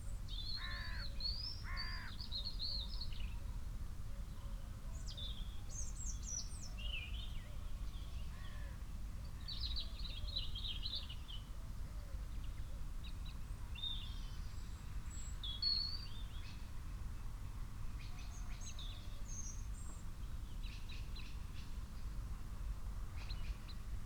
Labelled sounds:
European Robin (Erithacus rubecula)
- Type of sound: song